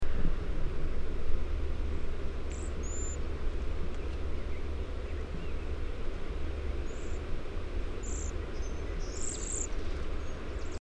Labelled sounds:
Cedar Waxwing (Bombycilla cedrorum)
- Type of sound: call
- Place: New York: Arnot Forest--Irish Hill, 2.6 km E Cayuta, United States
- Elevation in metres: 600
- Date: 2018-06-17 07:30